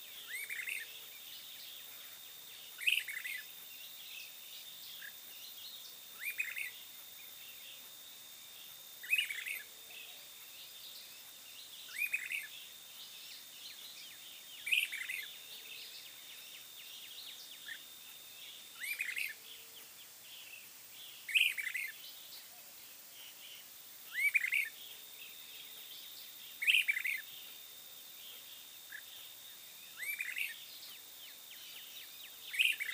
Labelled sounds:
Brown-crested Flycatcher (Myiarchus tyrannulus)
- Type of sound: dawn song